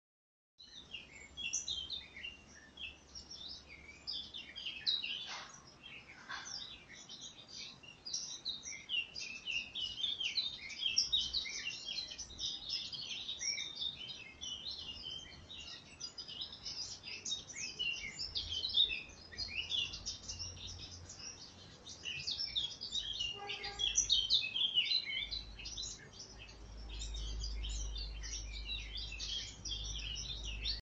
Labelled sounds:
Eurasian Blackcap (Sylvia atricapilla)
- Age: adult
- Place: Cosenza, Provincia di Cosenza, Calabria, Italy
- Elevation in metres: 240
- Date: 2020-03-09 17:00